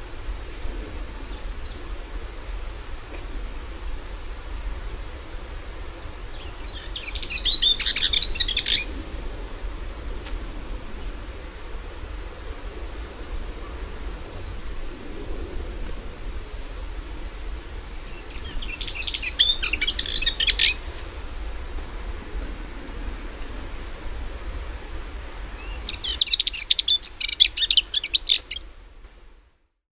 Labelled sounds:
Eastern Subalpine Warbler (Curruca cantillans)
- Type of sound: song